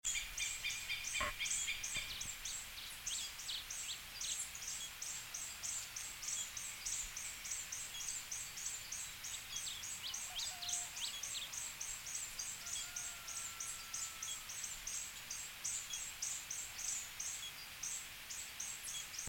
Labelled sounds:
Purple-crowned Plovercrest (Stephanoxis loddigesii)
- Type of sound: call
- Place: Rio Carreiro, Dois Lajeados, Rio Grande do Sul, Brazil
- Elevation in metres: 450
- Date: 2009-09-15